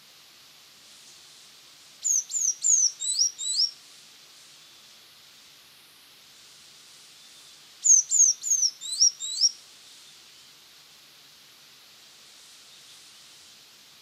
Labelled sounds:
Chestnut-headed Tanager (Thlypopsis pyrrhocoma)